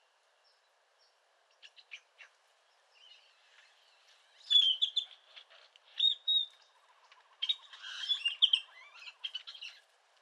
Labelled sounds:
Great-tailed Grackle (Quiscalus mexicanus)